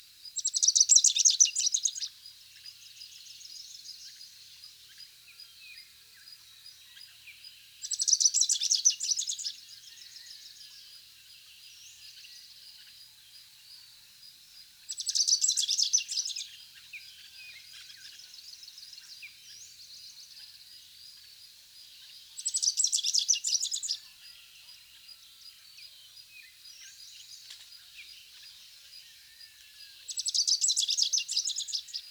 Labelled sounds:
Rufous-crowned Sparrow (Aimophila ruficeps)
- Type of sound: song
- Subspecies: australis
- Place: San Agustín Etla, San Agustín Etla, Oaxaca, Mexico
- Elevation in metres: 1800
- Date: 2022-06-21 09:21